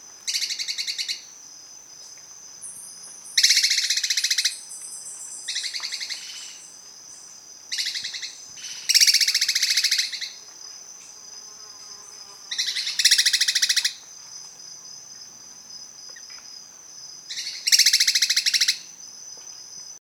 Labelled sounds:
Zeledon's Antbird (Percnostola zeledoni)
- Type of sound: call